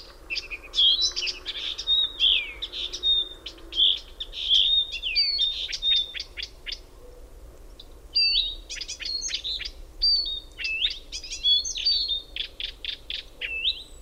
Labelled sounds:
Blyth's Reed Warbler (Acrocephalus dumetorum)